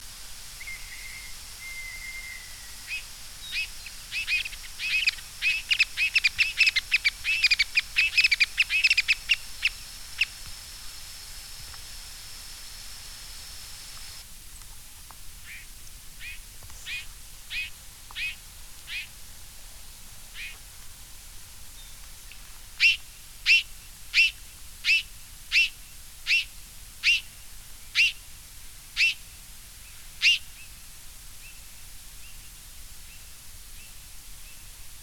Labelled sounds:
Sharp-tailed Grass Tyrant (Culicivora caudacuta)
- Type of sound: duet
- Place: Serra da Canastra, Minas Gerais, Brazil
- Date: 2004-08-03 06:45
- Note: ID certainty 100%. (Archiv. tape 329 side B track 27 seq. D)